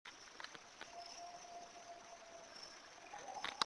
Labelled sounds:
Thrush-like Antpitta (Myrmothera campanisona)
- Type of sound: song
- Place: Chalalan Lodge, Madidi National Park, La Paz, Bolivia
- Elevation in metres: 370
- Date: 2010-08-02 17:00